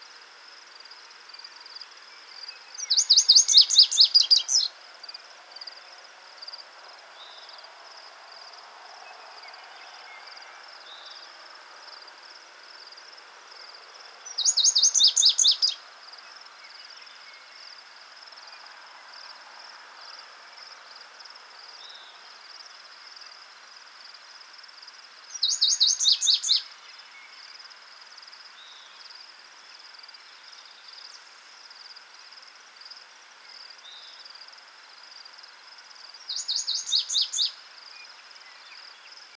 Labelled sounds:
Lazuli Bunting (Passerina amoena)
- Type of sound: song